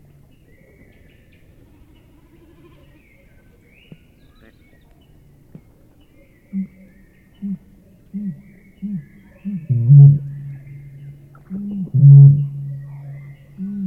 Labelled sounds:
Eurasian Bittern (Botaurus stellaris)
- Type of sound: song